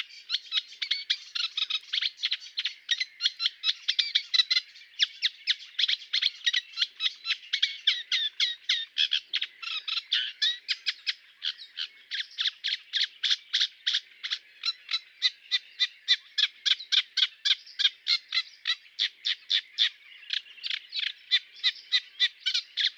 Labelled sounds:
Eurasian Reed Warbler (Acrocephalus scirpaceus)
- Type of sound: song